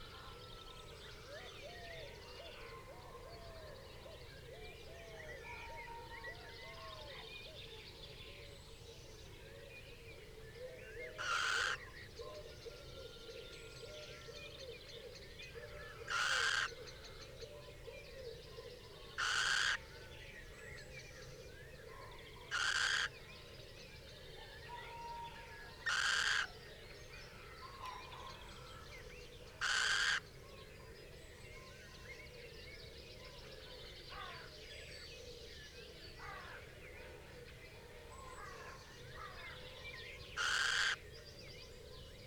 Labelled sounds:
Little Owl (Athene noctua)
- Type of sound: call